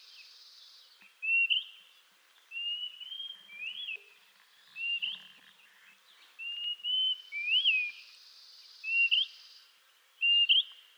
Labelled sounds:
Greater Pewee (Contopus pertinax)
- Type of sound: song